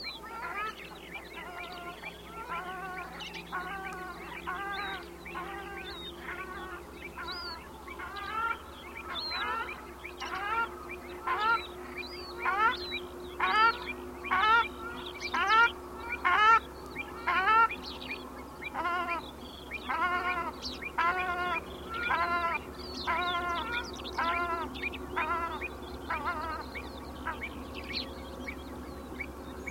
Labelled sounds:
Ruddy Shelduck (Tadorna ferruginea)
- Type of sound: call
- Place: Dashinchilen, Bulgan, Mongolia
- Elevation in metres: 950
- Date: 2017-05-29 18:00